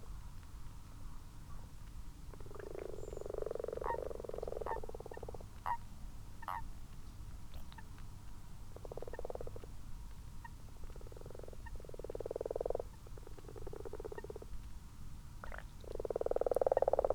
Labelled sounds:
Common Frog (Rana temporaria)
- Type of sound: advertisement call